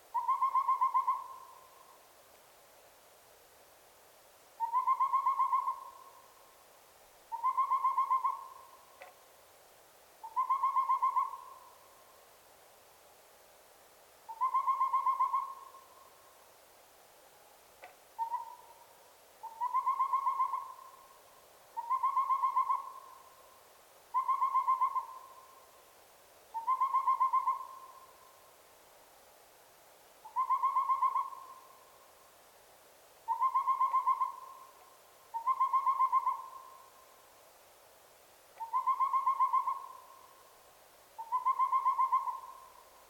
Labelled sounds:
Boreal Owl (Aegolius funereus)
- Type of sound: song